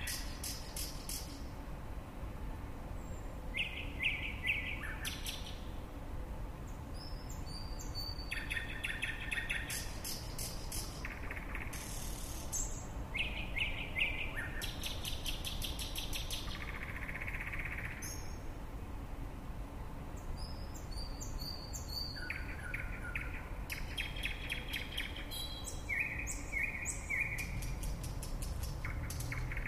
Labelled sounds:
Thrush Nightingale (Luscinia luscinia)
- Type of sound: song